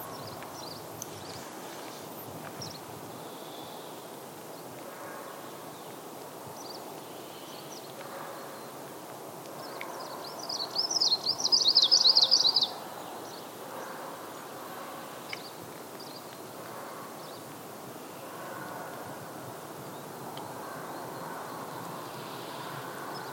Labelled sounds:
Two-barred Warbler (Phylloscopus plumbeitarsus)
- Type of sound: song